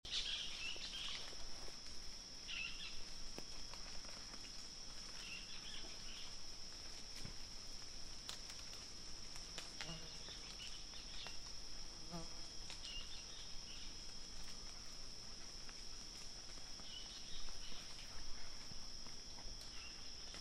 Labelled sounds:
Scarlet-shouldered Parrotlet (Touit huetii)
- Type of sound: flight call
- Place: Inírida, Guainía, Colombia
- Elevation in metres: 110
- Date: 2017-02-15 08:30
- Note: Same flock as in XC358287